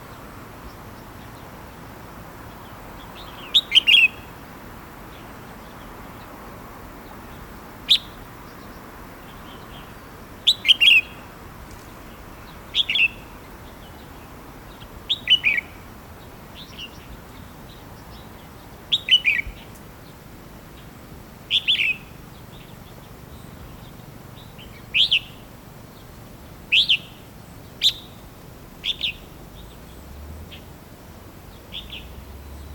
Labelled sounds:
Red-whiskered Bulbul (Pycnonotus jocosus)
- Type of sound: song